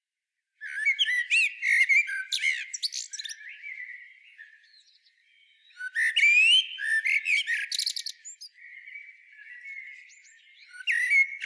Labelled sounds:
Common Blackbird (Turdus merula)
- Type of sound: song
- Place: Essen-Werden, Ruhrgebiet, Nordrhein-Westfalen, Germany
- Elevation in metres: 90
- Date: 2016-07-12 04:34